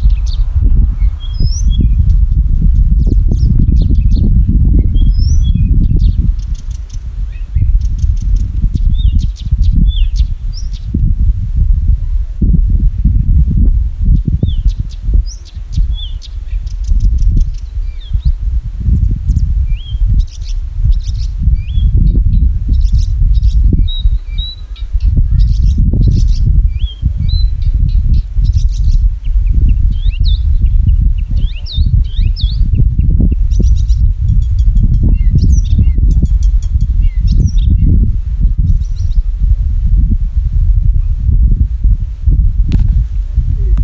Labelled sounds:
Blyth's Reed Warbler (Acrocephalus dumetorum)
- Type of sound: song